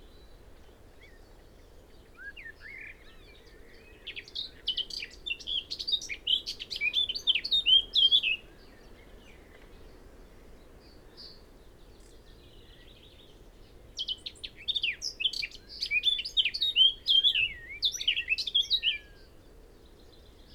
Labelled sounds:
Eurasian Blackcap (Sylvia atricapilla)